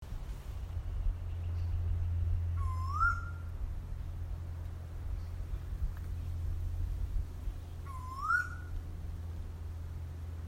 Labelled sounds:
Pacific Koel (Eudynamys orientalis)
- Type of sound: call
- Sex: male
- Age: adult
- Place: Ku-Ring-Gai Chase, Northern Beaches Council, New South Wales, Australia
- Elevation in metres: 80
- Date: 2019-11-17 10:00
- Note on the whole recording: Sunny morning. Single adult eastern koel calling from a concealed canopy perch